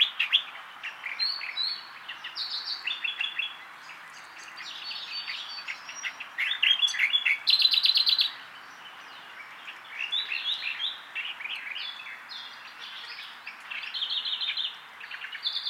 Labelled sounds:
Australian Reed Warbler (Acrocephalus australis)
- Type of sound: song